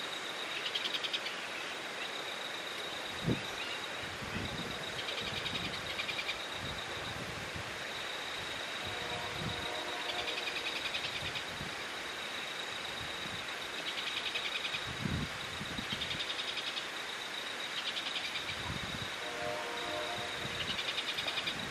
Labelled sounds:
Black-capped Antwren (Herpsilochmus atricapillus)
- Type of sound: call
- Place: Belo Vale, Minas Gerais, Brazil
- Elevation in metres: 800
- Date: 2013-04-24 17:30